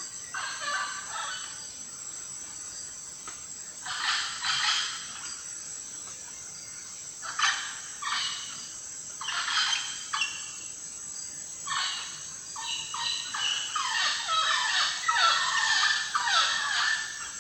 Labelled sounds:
Southern Mealy Amazon (Amazona farinosa)
- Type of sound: song